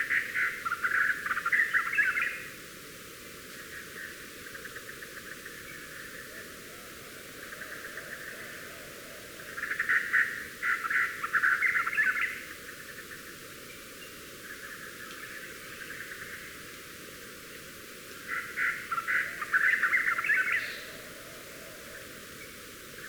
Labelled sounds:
Little Greenbul (Eurillas virens)